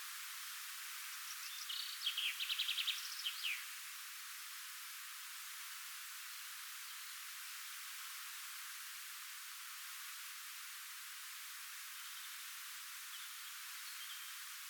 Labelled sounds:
Common Chaffinch (Fringilla coelebs)
- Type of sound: song